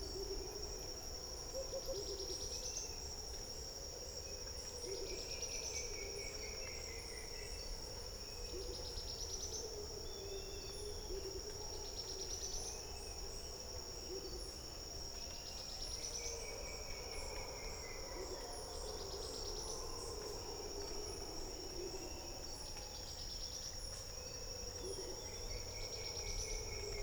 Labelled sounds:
Plain Xenops (Xenops minutus)
- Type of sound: song